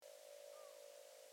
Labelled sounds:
Eurasian Bittern (Botaurus stellaris)
- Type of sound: flight call, nocturnal flight call
- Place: Sainte-Feyre, Creuse, Nouvelle-Aquitaine, France
- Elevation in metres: 440
- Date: 2020-04-12 05:04
- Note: Butor étoilé (Botaurus stellaris) ?